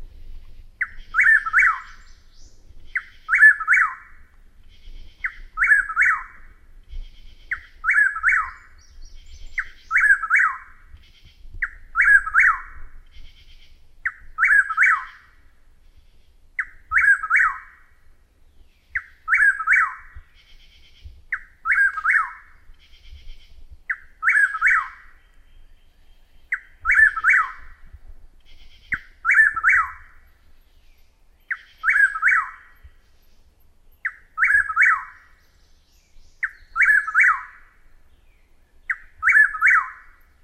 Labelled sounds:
Chuck-will's-widow (Antrostomus carolinensis)
- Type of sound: song